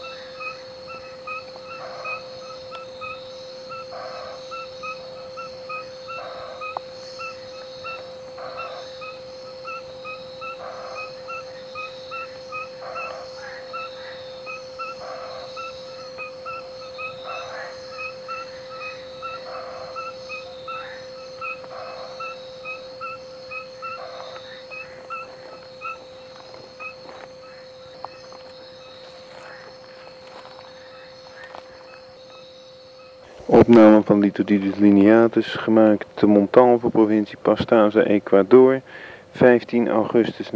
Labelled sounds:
Painted Ant-nest Frog (Lithodytes lineatus)